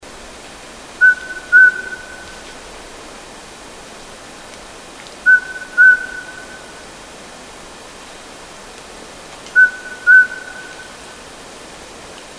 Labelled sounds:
Mountain Scops Owl (Otus spilocephalus)
- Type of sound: song
- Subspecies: spilocephalus
- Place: Zhemgang, Bhutan
- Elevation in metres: 1900
- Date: 2012-11-11 04:00